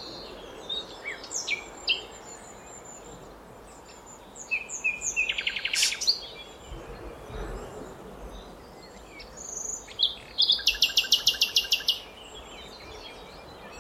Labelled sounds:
Common Nightingale (Luscinia megarhynchos)
- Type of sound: song